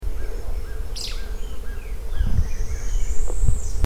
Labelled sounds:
Scalloped Woodcreeper (Lepidocolaptes falcinellus)
- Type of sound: song
- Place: Forestal Belga (Cruce Caballero), San Pedro, Misiones, Argentina
- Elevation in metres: 420
- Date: 2019-10-11 10:00